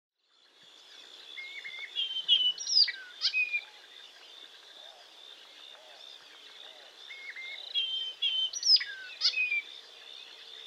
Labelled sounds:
Mountain Yellow Warbler (Iduna similis)
- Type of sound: song
- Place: Plains around Chelinda, Nyika NP, Malawi
- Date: 2017-12-11 09:00